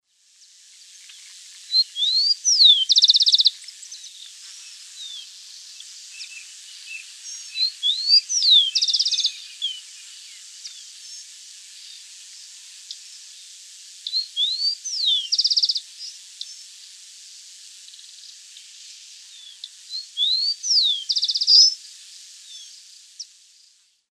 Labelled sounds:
Rufous-collared Sparrow (Zonotrichia capensis)
- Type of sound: song
- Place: Saladillo, Buenos Aires, Argentina